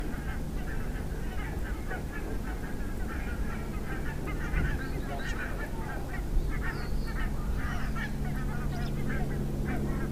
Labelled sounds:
Barnacle Goose (Branta leucopsis)
- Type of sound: flight call
- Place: Nieuwvliet, Sluis, Zeeland, Netherlands
- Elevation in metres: 0
- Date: 2021-10-28 10:16